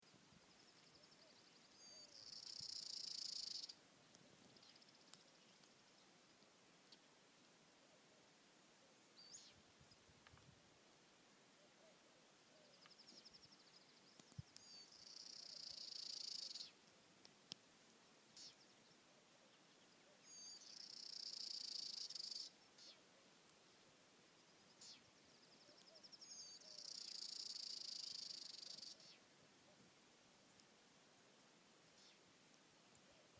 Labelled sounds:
Bewick's Wren (Thryomanes bewickii)
- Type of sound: song
- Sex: male
- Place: Topock, Mohave County, Arizona, United States
- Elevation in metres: 140
- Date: 2015-05-08 08:30
- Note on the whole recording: I'm not entirely sure if this would be considered a song or not. The bird was delivering the vocalization from a perch as if it was singing and had previously been singing a typical (for this area) Bewick's Wren song. Then it flew to this new perch and began 'singing' this version which is just one call type note followed by a long dry rattle that did not resemble at all the typical trill from their song. Later in the recording another nearby BEWR starts singing a normal song and this one flies toward it. Perhaps this is some kind of territorial defense song/call that carries a different connotation than the typical song?